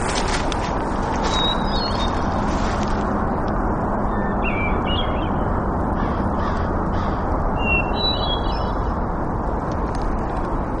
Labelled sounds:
Hermit Thrush (Catharus guttatus)
- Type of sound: song